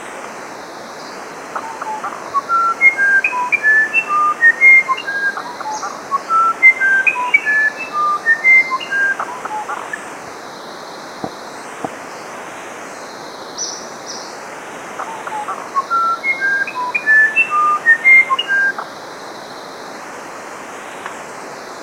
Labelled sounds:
Musician Wren (Cyphorhinus arada)
- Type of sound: song